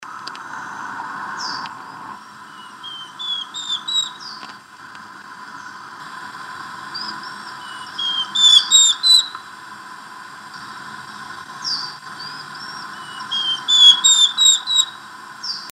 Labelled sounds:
Speckled Antshrike (Xenornis setifrons)
- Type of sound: song
- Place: Panama Cerro Guagaral, Eastern Panama Province, Panama
- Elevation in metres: 700